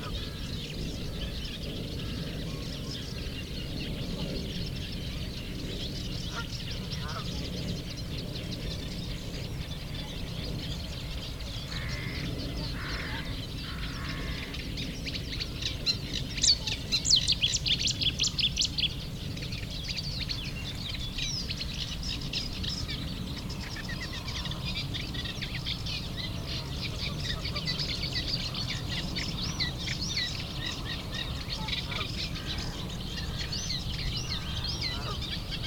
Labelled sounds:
Eurasian Reed Warbler (Acrocephalus scirpaceus)
- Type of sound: song